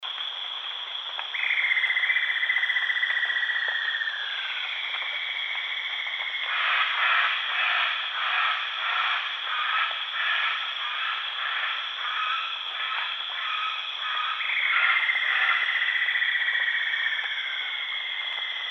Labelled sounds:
Red-breasted Paradise Kingfisher (Tanysiptera nympha)
- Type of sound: song
- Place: Keki Lodge area, Madang Province, Papua New Guinea
- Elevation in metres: 750
- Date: 2015-08-03 08:30
- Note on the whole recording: Although not seen, the sonogram matches an unpublished recording I have of this species. Same pair as on XC266901. Higher frequencies edited out because of severe insect noise